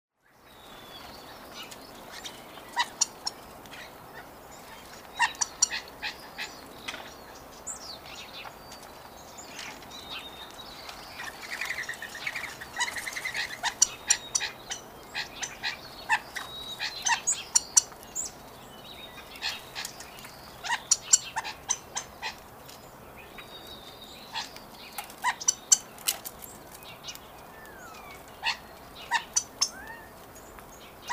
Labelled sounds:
Gambel's Quail (Callipepla gambelii)
- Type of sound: call
- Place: Salton Sea NWR headquarters, California, United States
- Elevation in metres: -70
- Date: 2018-02-06 08:46